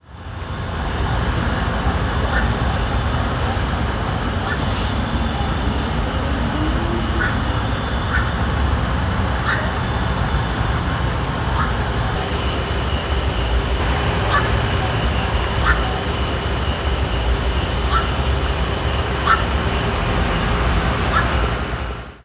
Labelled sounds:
Black-crowned Night Heron (Nycticorax nycticorax)
- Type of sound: call
- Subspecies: hoactli
- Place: Uberlândia, Minas Gerais, Brazil
- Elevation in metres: 850
- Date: 2017-09-12 18:44
- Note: Small flock commuting over gallery forest, Uberabinha River. Filtered at 400 Hz high pass. Treated for noise reduction. Normalized. All timings original